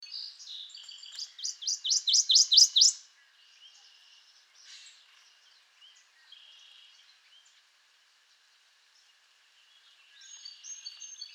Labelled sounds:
Prothonotary Warbler (Protonotaria citrea)
- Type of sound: call, song
- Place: Magee Marsh - boardwalk, Lucas County, Ohio, United States
- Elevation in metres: 170
- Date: 2023-05-15 16:05